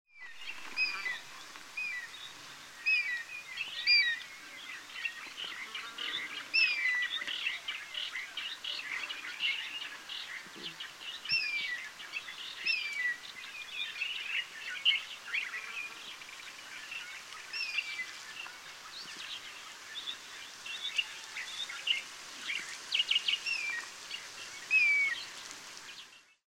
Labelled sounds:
African Grey Hornbill (Lophoceros nasutus)
- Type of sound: call
- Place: Minyanya plain woodland edge, North-western province, Zambia
- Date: 2019-09-26 06:30